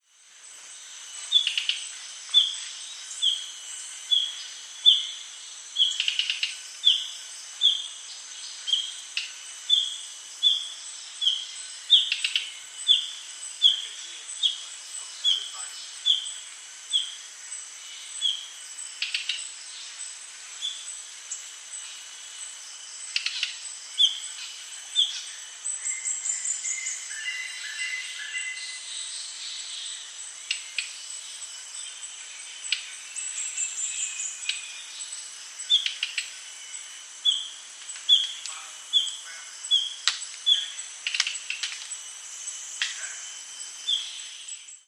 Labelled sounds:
Green-backed Flycatcher (Ficedula elisae)
- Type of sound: call
- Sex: male
- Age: adult
- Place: Central Catchment Nature Reserve, Singapore
- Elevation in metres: 60
- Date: 2020-03-15 07:30